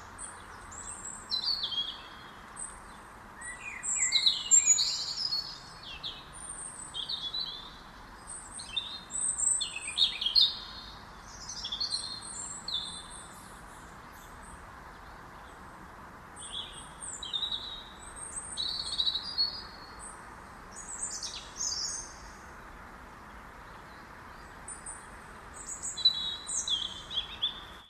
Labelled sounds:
European Robin (Erithacus rubecula)
- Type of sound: song